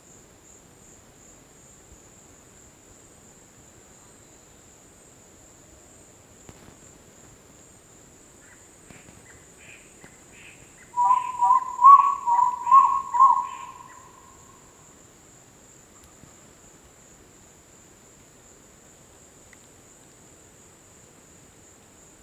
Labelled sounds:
Spotted Antpitta (Hylopezus macularius)
- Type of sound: song